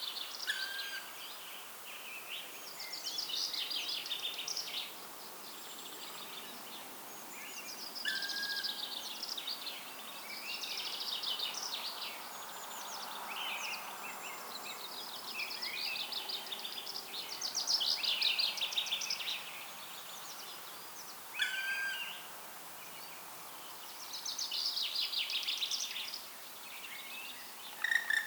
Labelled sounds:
Black Woodpecker (Dryocopus martius)
- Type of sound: call, flight call
- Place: Grande-Rivière Château, Jura, Bourgogne-Franche-Comté, France
- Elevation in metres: 900
- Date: 2021-03-25 06:30